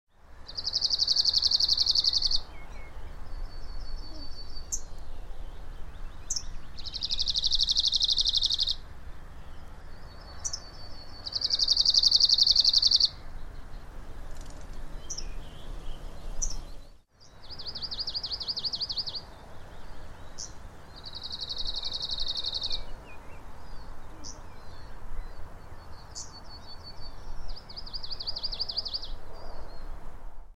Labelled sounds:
Arctic Warbler (Phylloscopus borealis)
- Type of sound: song
- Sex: male
- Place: Hiekkalahti, Valtimo, North Karelia, Finland
- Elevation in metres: 110
- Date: 2015-06-14
- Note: The first part of the recording contains ordinary song and two types of calls. The second part contains Coal tit like song variant